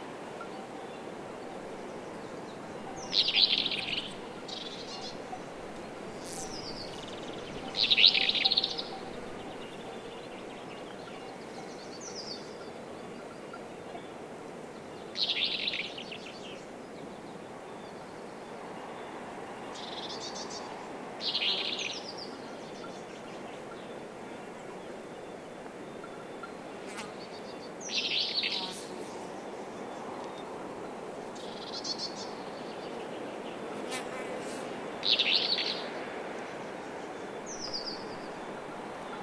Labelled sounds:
Eastern Black-eared Wheatear (Oenanthe melanoleuca)
- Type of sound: song